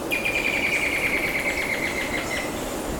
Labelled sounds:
Straight-billed Woodcreeper (Dendroplex picus)
- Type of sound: song
- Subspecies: dugandi
- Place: Tocaima, Cundinamarca, Colombia
- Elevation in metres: 400
- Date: 2018-08-19 10:05